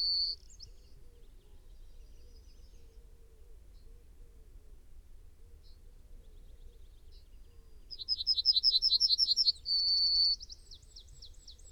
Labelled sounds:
Yellowhammer (Emberiza citrinella)
- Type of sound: song